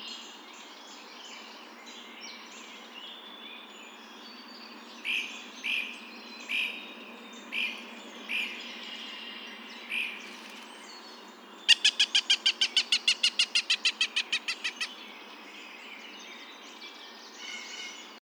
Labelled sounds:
Blue Jay (Cyanocitta cristata)
- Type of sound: imitation